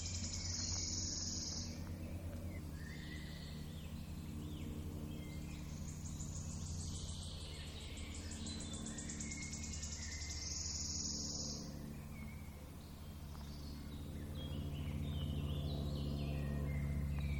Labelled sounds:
Wood Warbler (Phylloscopus sibilatrix)
- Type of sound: song